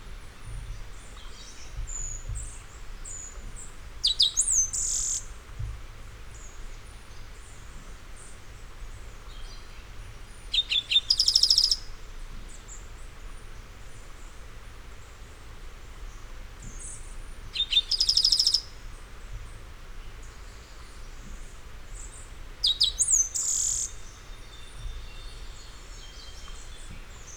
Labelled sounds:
Spotted Towhee (Pipilo maculatus)
- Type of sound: song